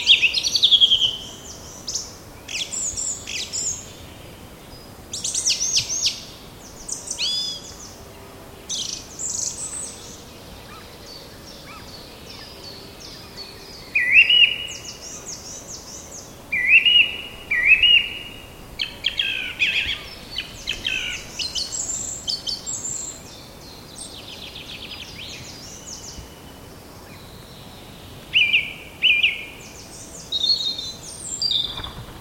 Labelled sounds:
Song Thrush (Turdus philomelos)
- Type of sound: song